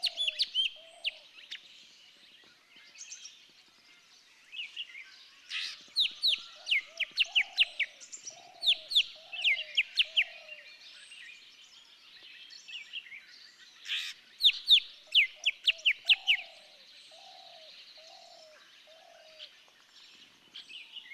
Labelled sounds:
Golden-fronted Leafbird (Chloropsis aurifrons)